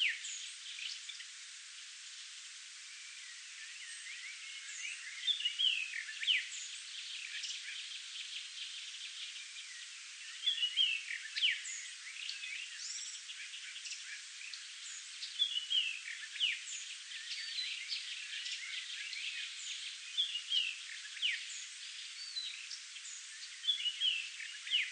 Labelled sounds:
Abyssinian Thrush (Turdus abyssinicus)
- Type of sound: song